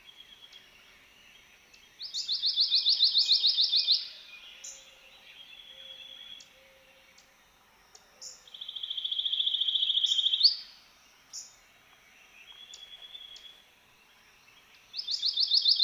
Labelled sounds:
Pine Warbler (Setophaga pinus)